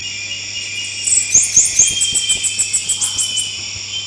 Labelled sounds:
Slate-colored Seedeater (Sporophila schistacea)
- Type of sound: song
- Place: Cocha Cashu Biological Station, Manu National Park, Peru
- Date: 2001-09-28
- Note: single burst of song. Habitat: Evergreen lowland forest, Flood plain forest. Ref: CC11B610